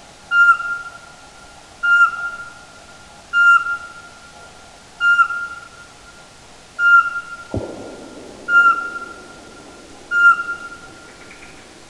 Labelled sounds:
Eurasian Pygmy Owl (Glaucidium passerinum)
- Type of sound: song